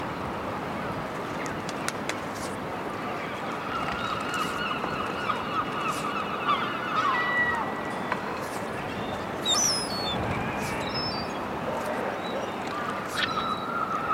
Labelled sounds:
European Herring Gull (Larus argentatus)
- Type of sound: begging call, call
- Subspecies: argenteus
- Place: Whitehaven, Cumbria, England, United Kingdom
- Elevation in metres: 10
- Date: 2019-07-12 18:41
- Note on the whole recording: Various calls from a mixed age flock of Herring Gulls, including long calls from birds perched and in flight. Note the presence of some much hoarser long calls made by a 3CY bird compared to the 'typical' seaside sound of adult long calls